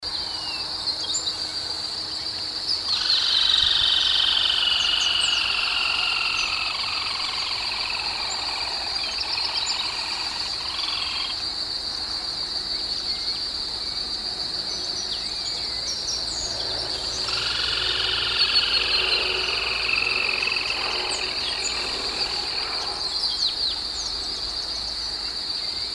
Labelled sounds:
Rufous-sided Crake (Laterallus melanophaius)
- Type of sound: song
- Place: Lavras, Minas Gerais, Brazil
- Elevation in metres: 800
- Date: 2014-11-15 09:03